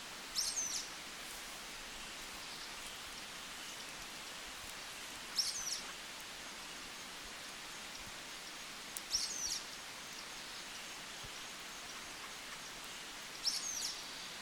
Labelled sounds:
Sulphur-bellied Flycatcher (Myiodynastes luteiventris)
- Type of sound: call
- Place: Costa Rica TCU Research Station, Costa Rica
- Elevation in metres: 700
- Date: 2011-05-23 09:30